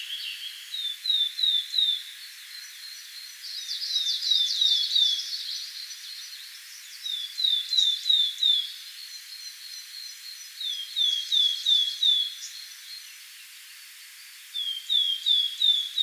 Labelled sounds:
Willow Tit (Poecile montanus)
- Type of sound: song
- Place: Rechka Mishiha village at Baikal Ringing Station, Tankhoy, Irkutsk, Russian Federation
- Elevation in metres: 461
- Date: 2018-06-01 04:41